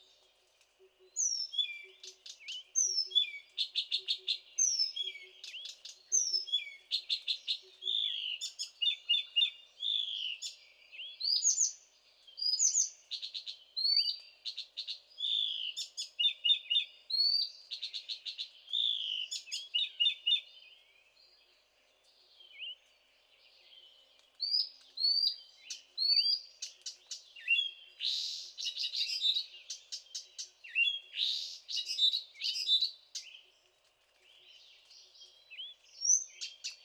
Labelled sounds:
Blyth's Reed Warbler (Acrocephalus dumetorum)
- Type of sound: song